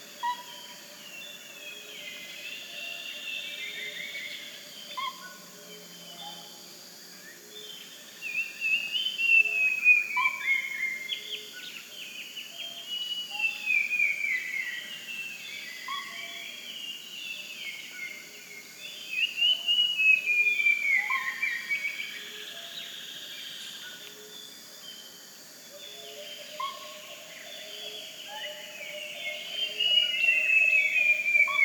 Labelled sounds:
Rufous-crowned Babbler (Malacopteron magnum)
- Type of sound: song